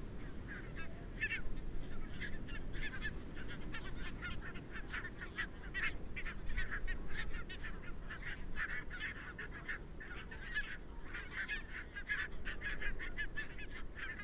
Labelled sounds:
Barnacle Goose (Branta leucopsis)